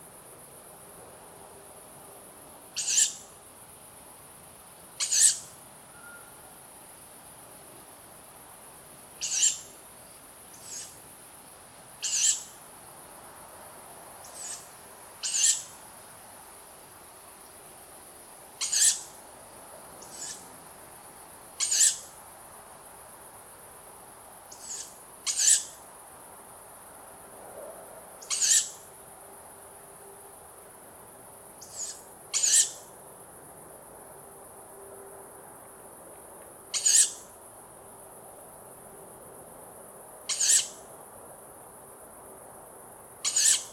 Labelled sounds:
Tawny Owl (Strix aluco)
- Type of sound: begging call